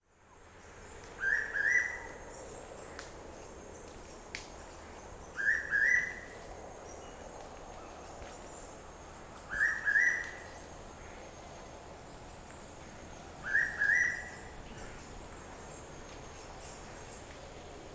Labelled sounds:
Hooded Pitta (Pitta sordida)
- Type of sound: call
- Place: km 17 Kiunga-Tabubil road, Western Province, Papua New Guinea
- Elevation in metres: 70
- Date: 2017-08-27 14:30
- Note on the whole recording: Calling from thick cover near start of trail. Not seen